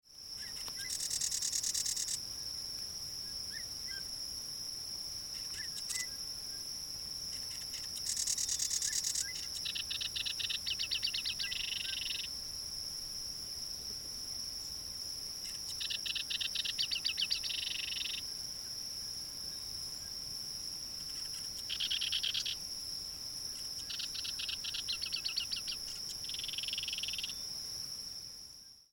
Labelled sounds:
Grass Wren (Cistothorus platensis)
- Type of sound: song
- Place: Bolivar, Santa Elena de uairen, Venezuela
- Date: 2008-08-16